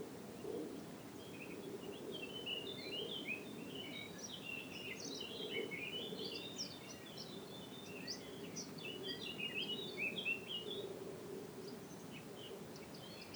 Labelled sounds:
Eurasian Blackcap (Sylvia atricapilla)
- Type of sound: song